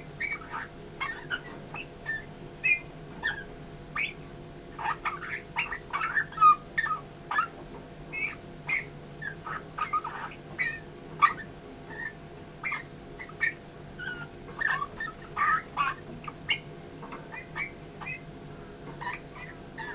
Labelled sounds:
Eurasian Bullfinch (Pyrrhula pyrrhula)
- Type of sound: song